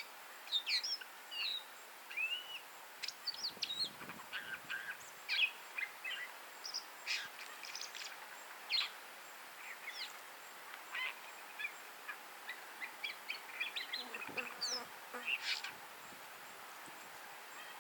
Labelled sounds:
Mocking Cliff Chat (Thamnolaea cinnamomeiventris)